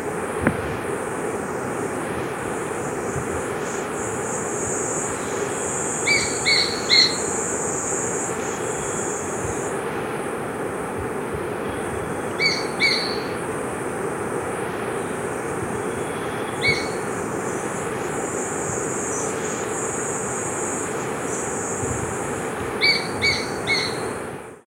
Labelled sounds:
Black-billed Treehunter (Thripadectes melanorhynchus)
- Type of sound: call